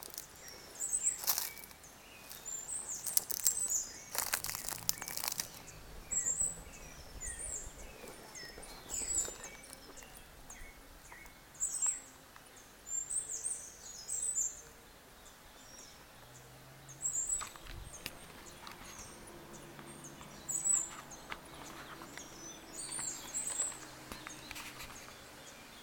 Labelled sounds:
Wrenthrush (Zeledonia coronata)
- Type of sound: masl approx song